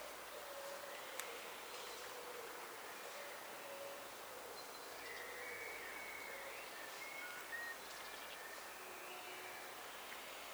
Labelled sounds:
Common Blackbird (Turdus merula)
- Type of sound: song